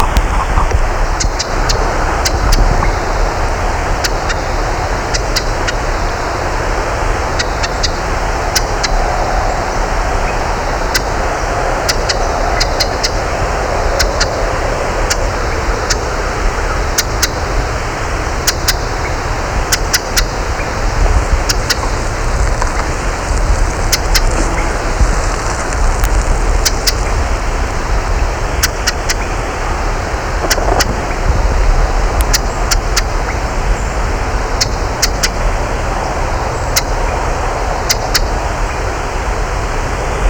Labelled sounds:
Marsh Wren (Cistothorus palustris)
- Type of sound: call
- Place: Michigan, Metro Beach Metropark, United States
- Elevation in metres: 175
- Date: 1994-09-03